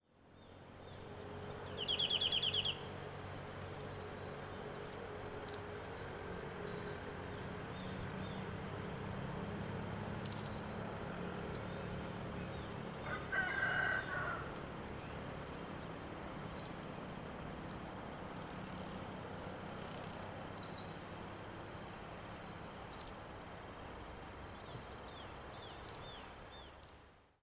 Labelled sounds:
Chestnut-vented Nuthatch (Sitta nagaensis)
- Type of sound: call
- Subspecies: grisiventris
- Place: Di Nong Trai, Ta Nung Valley, Vietnam
- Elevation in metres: 1300
- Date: 2019-12-30 06:30
- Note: Pair calling whilst foraging in pines by track